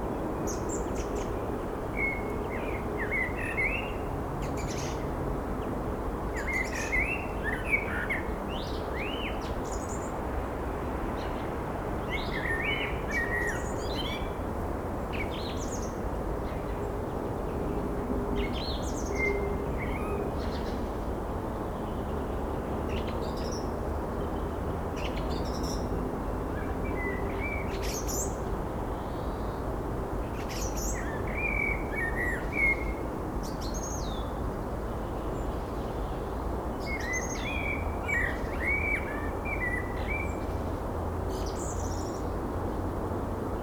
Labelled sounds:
Song Thrush (Turdus philomelos)
- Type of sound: song